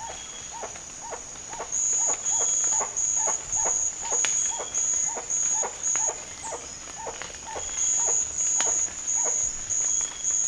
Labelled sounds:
Spix's Guan (Penelope jacquacu)
- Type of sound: call